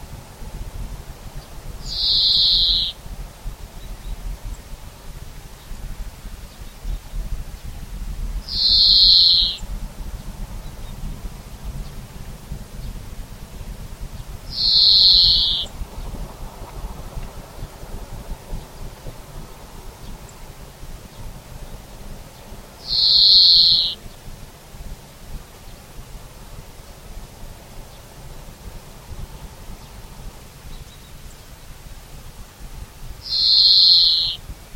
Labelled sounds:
European Greenfinch (Chloris chloris)
- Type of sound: call